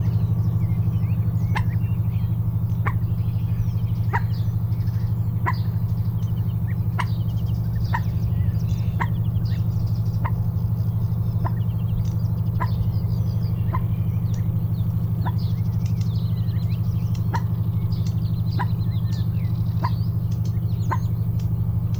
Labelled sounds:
Common Moorhen (Gallinula chloropus)
- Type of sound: alarm call
- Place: Lučenec, Lučenec, Banskobystrický kraj, Slovakia
- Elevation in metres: 180
- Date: 2020-06-22 12:30